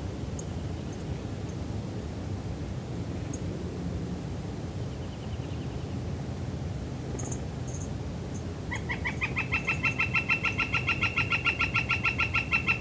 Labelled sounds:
Northern Flicker (Colaptes auratus)
- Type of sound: call